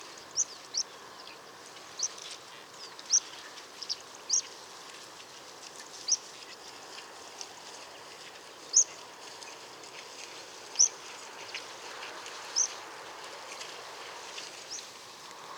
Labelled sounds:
Water Pipit (Anthus spinoletta)
- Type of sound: flight call, various call
- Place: Biscarrosse, Landes, Nouvelle-Aquitaine, France
- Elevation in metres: 20
- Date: 2019-10-27 08:00